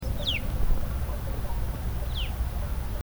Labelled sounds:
Alpine Chough (Pyrrhocorax graculus)
- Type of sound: call
- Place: Tesero, Province of Trento, Trentino-South Tyrol, Italy
- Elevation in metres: 2400
- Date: 2019-09-15 10:30